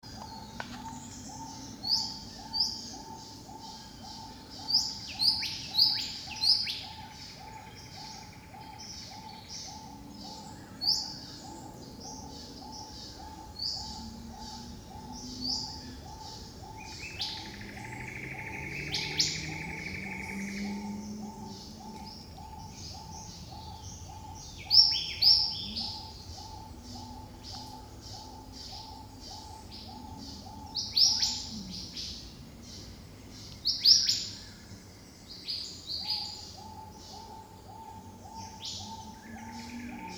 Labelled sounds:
Australian Golden Whistler (Pachycephala pectoralis)
- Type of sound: call
- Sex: male
- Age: adult
- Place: Manorina, D'Aguilar National Park (near Mount Nebo), Moreton Bay Region, Queensland, Australia
- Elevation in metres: 480
- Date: 2021-03-19 07:30
- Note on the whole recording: Persistent Wonga Pigeon in background, male calling in lowland rainforest. No modifications